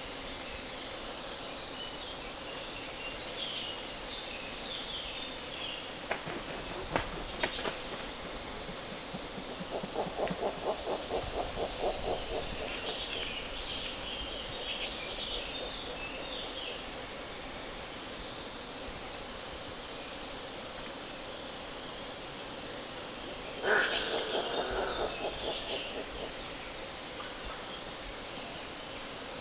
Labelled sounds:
Palm-nut Vulture (Gypohierax angolensis)
- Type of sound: call